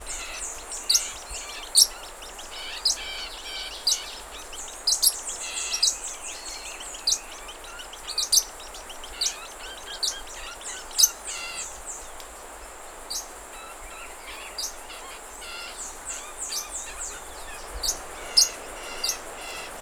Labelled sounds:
Yellow-lored Tody-Flycatcher (Todirostrum poliocephalum)
- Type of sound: call
- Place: State of São Paulo, Brazil
- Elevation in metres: 460
- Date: 2019-01-14 18:30
- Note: With two males of Thamnophilus doliatus in the background